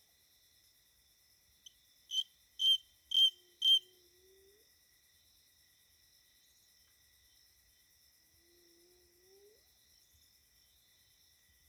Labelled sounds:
Homoeogryllus orientalis